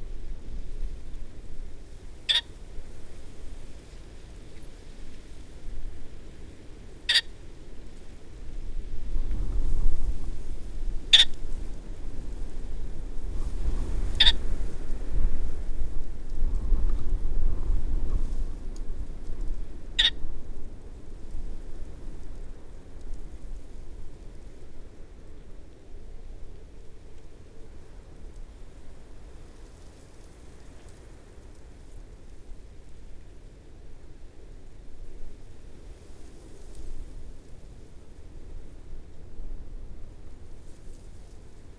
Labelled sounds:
Common Pheasant (Phasianus colchicus)
- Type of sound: call